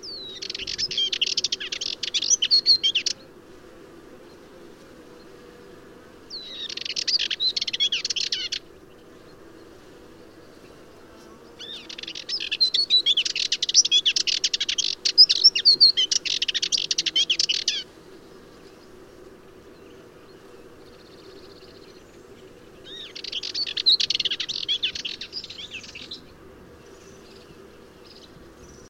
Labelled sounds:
Sardinian Warbler (Curruca melanocephala)
- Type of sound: song